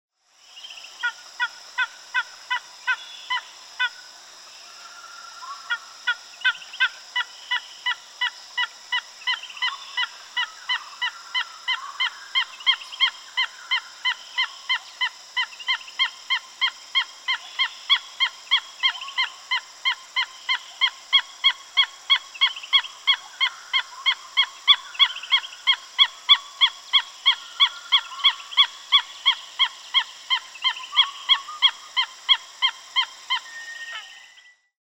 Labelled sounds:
Oriental Pied Hornbill (Anthracoceros albirostris)
- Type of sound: call
- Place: Kawag Danum, Sabah, Borneo, Malaysia
- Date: 2017-02-16 09:00